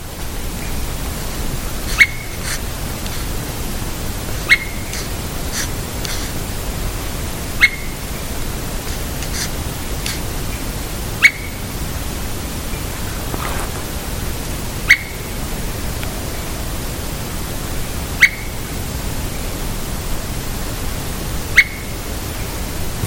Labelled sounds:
Brown-crested Flycatcher (Myiarchus tyrannulus)
- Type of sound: call
- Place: Brazil São Desiderio, west Bahia, Brazil
- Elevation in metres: 500
- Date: 2012-05-12 17:40